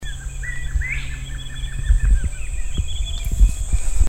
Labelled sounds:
Black-crested Antshrike (Sakesphorus canadensis)
- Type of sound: song
- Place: Coloso, Sucre, Montes de Maria, Colombia
- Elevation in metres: 300
- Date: 2011-08-08 08:00